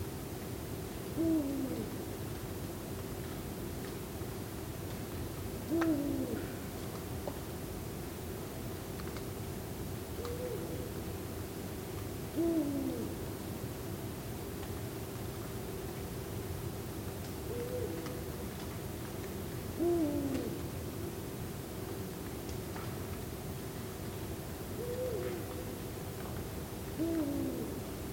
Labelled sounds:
Eurasian Eagle-Owl (Bubo bubo)
- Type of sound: song
- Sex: female, male
- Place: Kalmthout, Antwerpen, Vlaanderen, Belgium
- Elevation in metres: 20
- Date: 2020-10-09 02:00